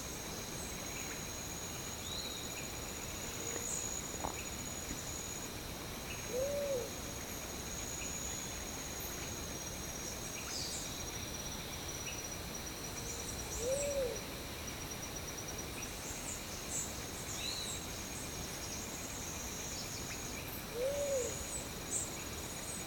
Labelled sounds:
Tolima Dove (Leptotila conoveri)
- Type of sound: song